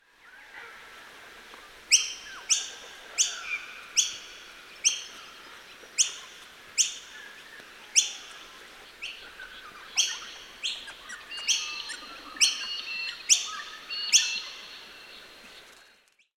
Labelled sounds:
Noisy Miner (Manorina melanocephala)
- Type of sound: call
- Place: Warrumbungle National Park, New South Wales, Australia
- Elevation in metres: 460
- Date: 2015-03-31 17:00